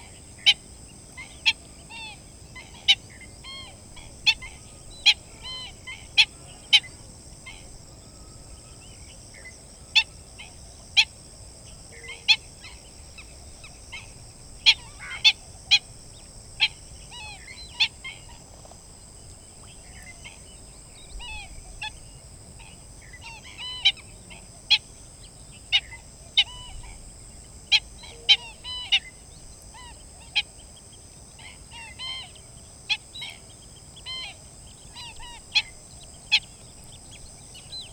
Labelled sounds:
Black-winged Stilt (Himantopus himantopus)
- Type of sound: alarm call